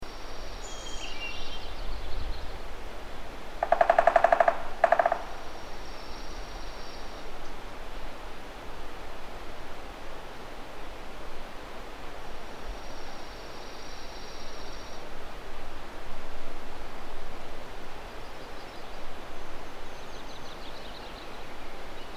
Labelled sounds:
American Three-toed Woodpecker (Picoides dorsalis)
- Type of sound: drumming
- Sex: male
- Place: Dunton Rd area, San Juan National Forest, Dolores County, Colorado, United States
- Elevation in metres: 3100
- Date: 2014-06-28 09:34
- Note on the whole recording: 2 males in close proximity to each other, sometimes on the same tree, but not engaged in any notably agonistic behavior other than drumming. Birds largely on snags inside spruce/fir forest